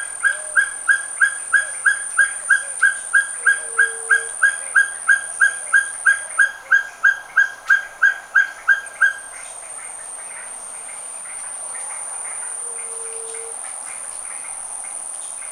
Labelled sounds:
Ferruginous Pygmy Owl (Glaucidium brasilianum)
- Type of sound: song